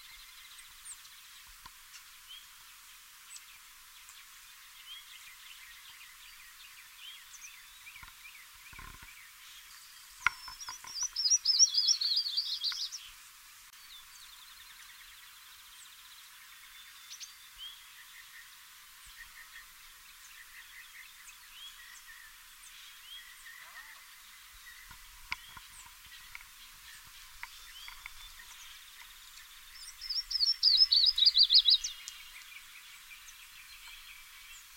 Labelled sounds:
Yellow-throated Warbler (Setophaga dominica)
- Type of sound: song